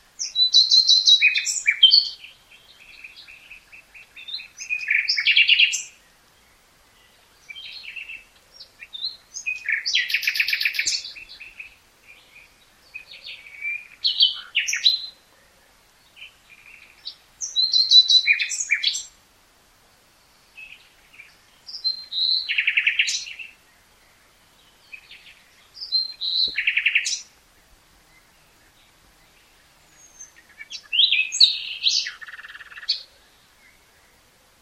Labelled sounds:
Common Nightingale (Luscinia megarhynchos)
- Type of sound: song